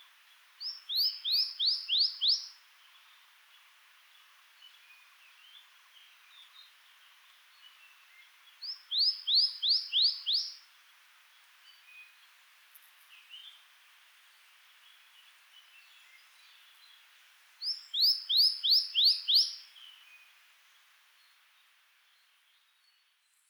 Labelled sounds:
Scarlet Minivet (Pericrocotus speciosus)
- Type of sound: song